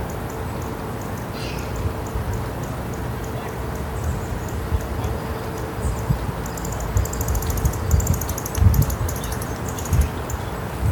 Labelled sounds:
Costa's Hummingbird (Calypte costae)
- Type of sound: call
- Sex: male
- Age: adult
- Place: San Francisco Peninsula (near San Francisco), San Francisco County, California, United States
- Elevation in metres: 30
- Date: 2021-08-22 18:00
- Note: Consistent calls were heard while perched upon a bottlebrush tree followed by accelerated notes as it zipped by over our heads to some tall cotoneaster shrubs across the road. Rudyard had seen it repeating this little routine a couple of days ago. This audio clip was recorded with a mobile phone on a sunny day (partial cloud cover). Photos taken during the recording can be found on my iNaturalist observation